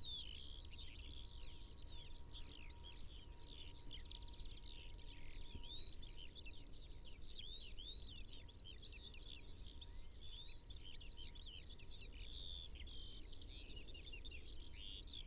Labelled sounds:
Eurasian Skylark (Alauda arvensis)
- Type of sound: song